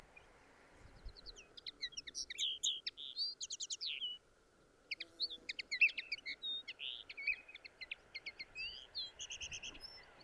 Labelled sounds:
Common Linnet (Linaria cannabina)
- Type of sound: flight call, song
- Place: La Salle-les-Alpes, Hautes-Alpes, Provence-Alpes-Côte d'Azur, France
- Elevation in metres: 2600
- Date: 2018-07-14 12:30